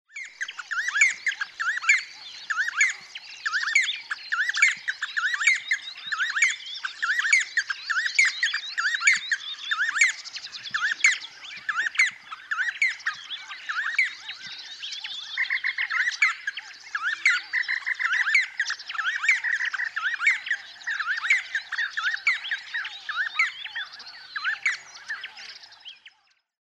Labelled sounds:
D'Arnaud's Barbet (Trachyphonus darnaudii)
- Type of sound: duet, song
- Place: South of Yabello, Ethiopia
- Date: 2015-12-15 8:30